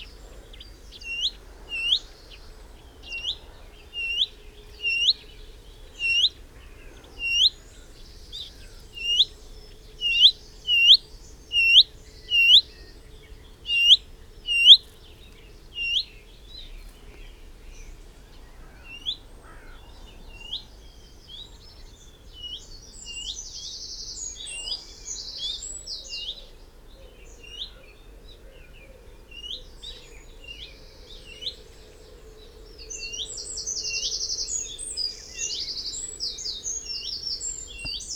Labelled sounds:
Willow Warbler (Phylloscopus trochilus)
- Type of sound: call